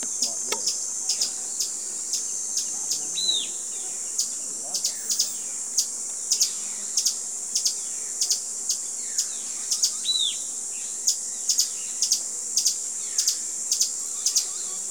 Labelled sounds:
Black-throated Antbird (Myrmophylax atrothorax)
- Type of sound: call
- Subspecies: melanura
- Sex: female
- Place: Ramal do Noca, Rio Branco, Acre, Brazil
- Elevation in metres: 200
- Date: 2018-08-02 10:00
- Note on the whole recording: Feeding along a wet gulley at the edge of a dirt road